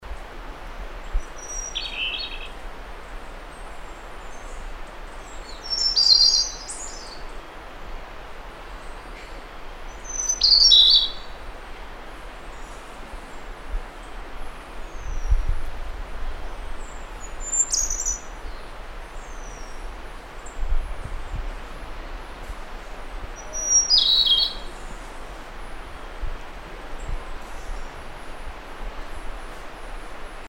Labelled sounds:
Black-billed Nightingale-Thrush (Catharus gracilirostris)
- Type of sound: song
- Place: Cuericí, Cartago, Costa Rica
- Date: 2009-05-21